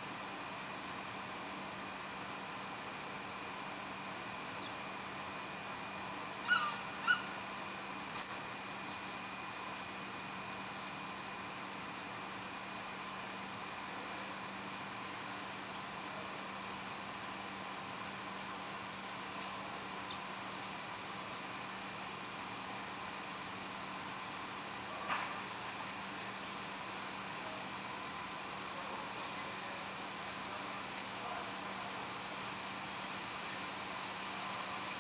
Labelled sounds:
Greater White-fronted Goose (Anser albifrons)
- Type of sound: nocturnal flight call